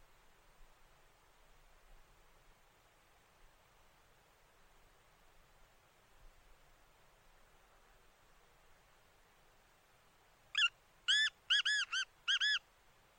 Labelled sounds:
Black Francolin (Francolinus francolinus)